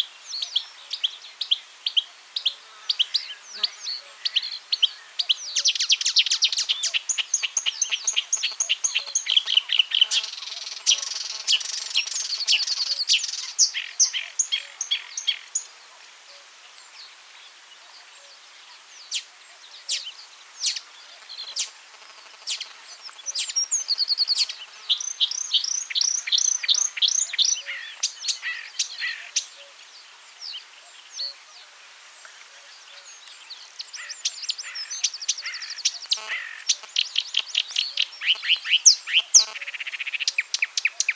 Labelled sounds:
Marsh Warbler (Acrocephalus palustris)
- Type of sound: song